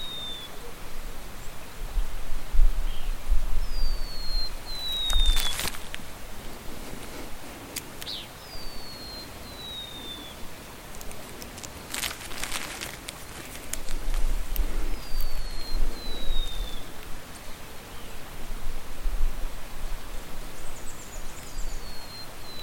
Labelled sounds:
Buff-breasted Mountain Tanager (Dubusia taeniata)
- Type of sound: song